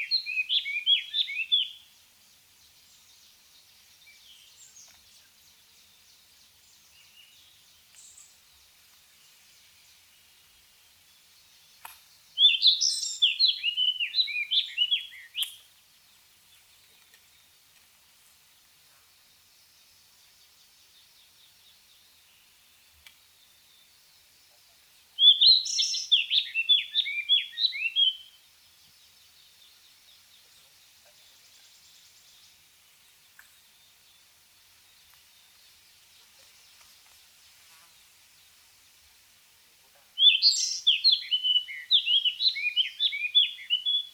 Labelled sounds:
Green-backed Flycatcher (Ficedula elisae)
- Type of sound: song